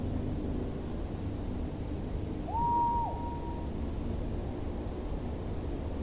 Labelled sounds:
Tawny Owl (Strix aluco)
- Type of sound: call
- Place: Roosendaal, Roosendaal, Noord-Brabant, Netherlands
- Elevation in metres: 10
- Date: 2020-04-07 22:47